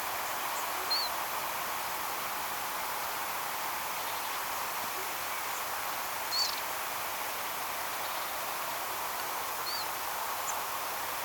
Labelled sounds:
Common Chiffchaff (Phylloscopus collybita)
- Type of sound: call
- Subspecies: tristis
- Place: Zagreb, Grad Zagreb, Croatia
- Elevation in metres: 110
- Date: 2024-01-14 10:15